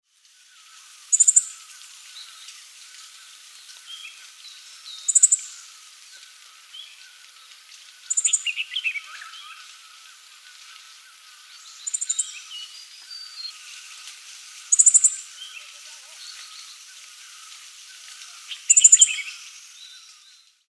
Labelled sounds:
Dark-sided Flycatcher (Muscicapa sibirica)
- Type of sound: song
- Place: Phulchowki, Nepal
- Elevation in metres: 2700
- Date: 2001-03-30